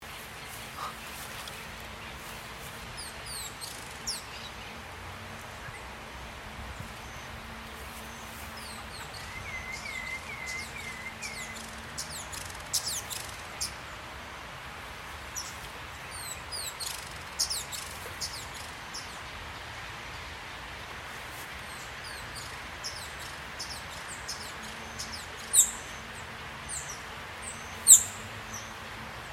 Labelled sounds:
Red-tailed Comet (Sappho sparganurus)
- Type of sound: call
- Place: Parque General San Martin, Mendoza, Capital, Mendoza, Argentina
- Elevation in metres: 800
- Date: 2019-03-18 11:30
- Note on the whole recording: About 4 birds chasing each other around a city park with scattered trees